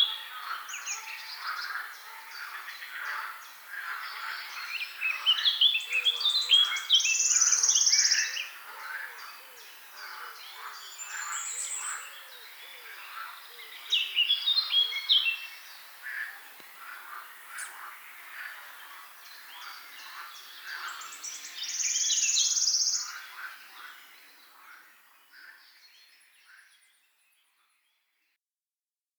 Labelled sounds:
Wood Warbler (Phylloscopus sibilatrix)
- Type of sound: song